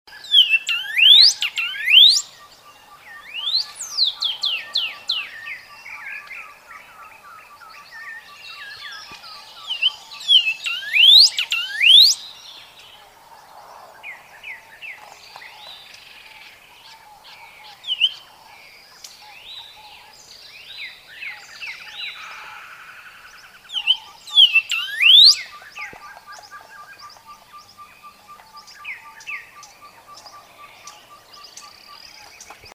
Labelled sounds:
Vermilion Cardinal (Cardinalis phoeniceus)
- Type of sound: call
- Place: Puente Torres, Lara, Venezuela
- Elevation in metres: 460
- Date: 2009-02-18